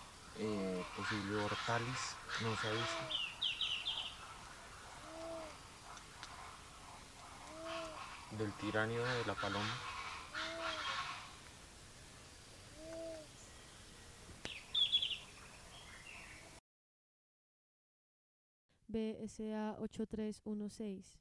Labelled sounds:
Grey-headed Dove (Leptotila plumbeiceps)